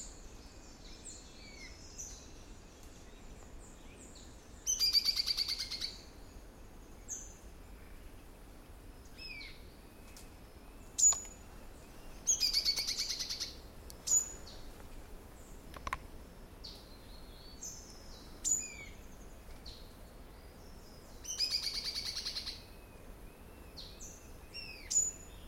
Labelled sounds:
White-shouldered Fire-eye (Pyriglena leucoptera)
- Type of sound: call